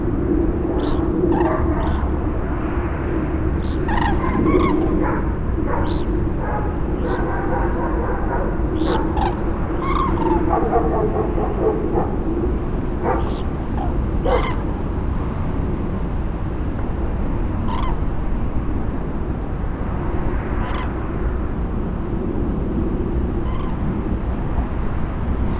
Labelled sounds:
Common Crane (Grus grus)
- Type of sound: nocturnal flight call
- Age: adult, juvenile
- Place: Fléron, Liège, Wallonie, Belgium
- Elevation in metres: 200
- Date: 2024-03-15 22:50